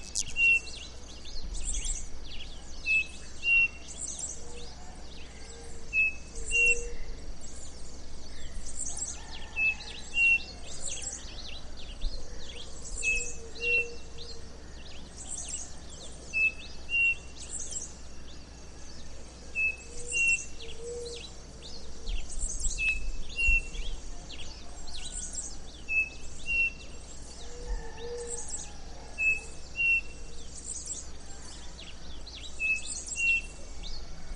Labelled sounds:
Striped Cuckoo (Tapera naevia)
- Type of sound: song